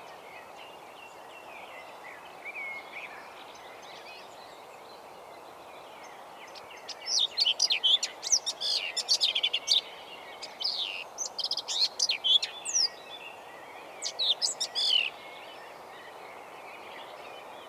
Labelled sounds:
Common Whitethroat (Curruca communis)